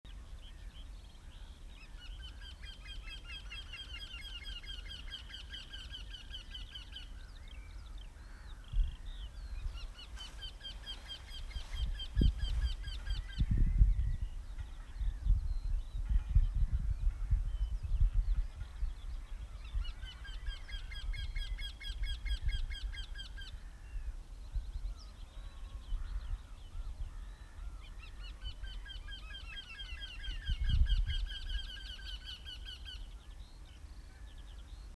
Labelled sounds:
Eurasian Wryneck (Jynx torquilla)
- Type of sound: song
- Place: Angarnsjöängen, Vallentuna Municipality, Stockholms län, Sweden
- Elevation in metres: 10
- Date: 2020-05-14 08:00